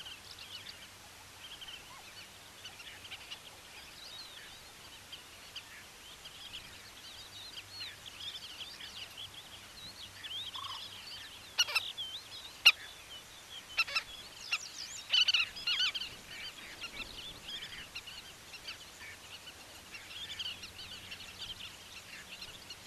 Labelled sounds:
Collared Pratincole (Glareola pratincola)